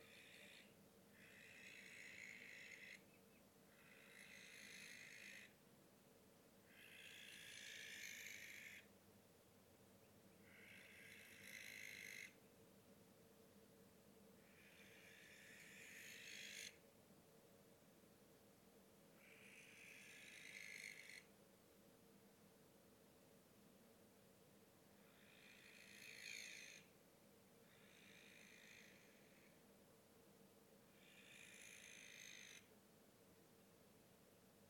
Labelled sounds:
Western Barn Owl (Tyto alba)
- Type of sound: song
- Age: adult
- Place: Coudray, Mayenne, Pays de la Loire, France
- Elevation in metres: 70
- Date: 2000-04-28 23:30